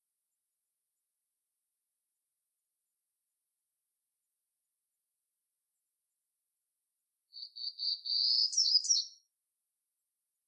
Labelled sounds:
Townsend's Warbler (Setophaga townsendi)
- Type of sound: song